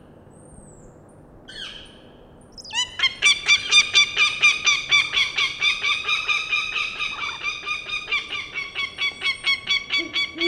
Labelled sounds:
Northern Goshawk (Accipiter gentilis)
- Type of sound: call